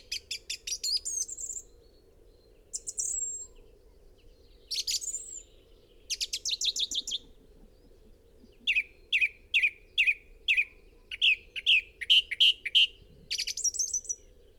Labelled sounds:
Song Thrush (Turdus philomelos)
- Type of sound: song